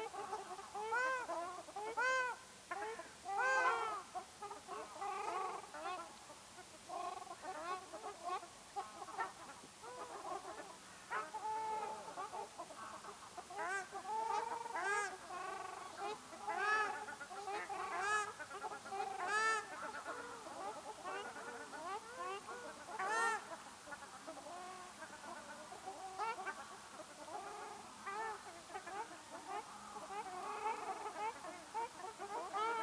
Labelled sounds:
Ruddy Shelduck (Tadorna ferruginea)
- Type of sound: call